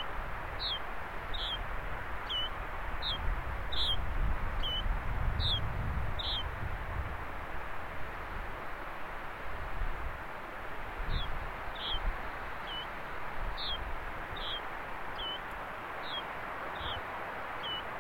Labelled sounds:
Yellow-bridled Finch (Melanodera xanthogramma)
- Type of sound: song